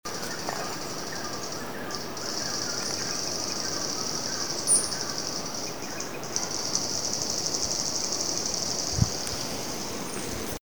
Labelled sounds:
Chestnut Wood Quail (Odontophorus hyperythrus)
- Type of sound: song
- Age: adult
- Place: Hacienda la Leona, Algodones, Cundinamarca, Colombia
- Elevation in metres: 1200
- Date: 2018-08-25 12:00